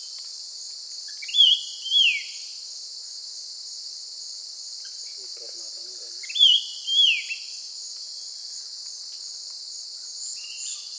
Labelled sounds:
Ringed Antpipit (Corythopis torquatus)
- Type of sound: song
- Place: Reserva Natural Palmarí, Rio Javarí, AM, Brazil
- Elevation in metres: 80
- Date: 2018-10-25 09:00